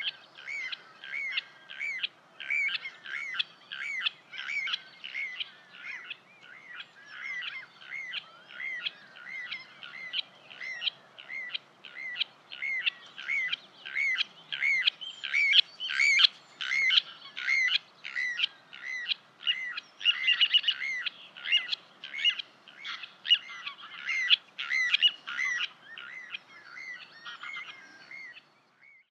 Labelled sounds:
Little Ringed Plover (Charadrius dubius)